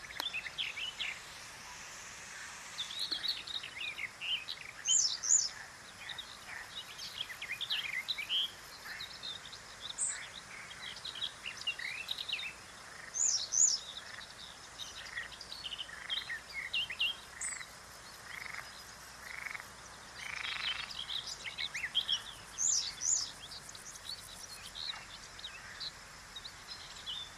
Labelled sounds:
Western Yellow Wagtail (Motacilla flava)
- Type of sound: song